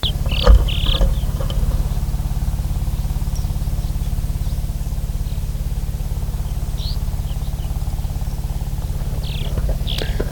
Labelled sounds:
Grey-breasted Martin (Progne chalybea)
- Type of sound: flight call
- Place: Fazenda Rancho Grande, Rondonia, Brazil
- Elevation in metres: 200
- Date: 1993-11-10